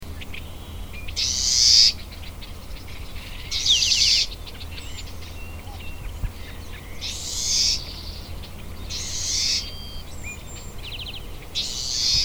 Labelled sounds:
Bewick's Wren (Thryomanes bewickii)